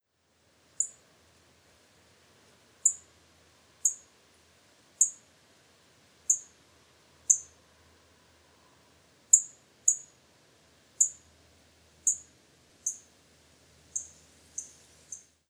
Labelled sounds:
Rustic Bunting (Emberiza rustica)
- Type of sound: call
- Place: Sönnerstgrundet, Umeå, Västerbottens län, Sweden
- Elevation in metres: 0
- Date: 2022-08-30 06:00